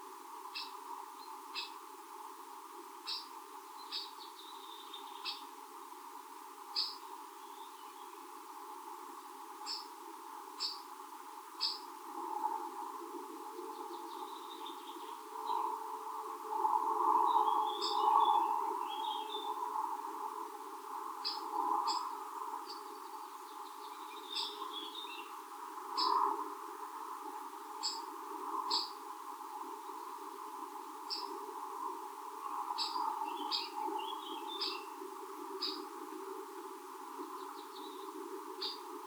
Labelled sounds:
Great Spotted Woodpecker (Dendrocopos major)
- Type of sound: alarm call